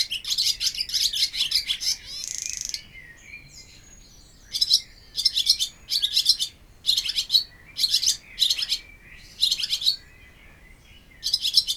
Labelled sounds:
Barn Swallow (Hirundo rustica)
- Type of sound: song